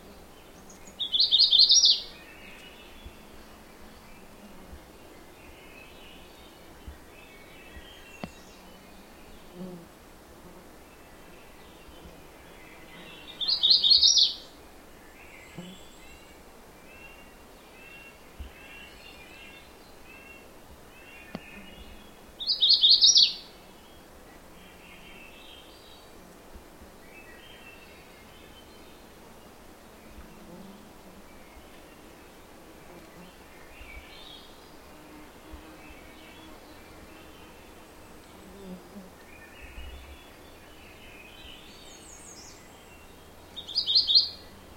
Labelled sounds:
Magnolia Warbler (Setophaga magnolia)
- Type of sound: song